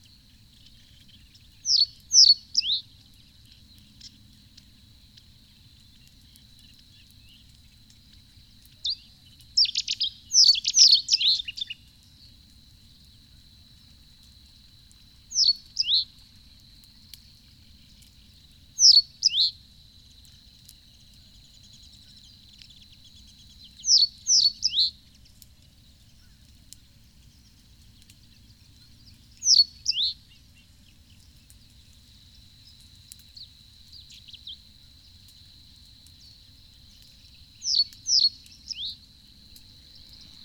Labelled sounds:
Common Reed Bunting (Emberiza schoeniclus)
- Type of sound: song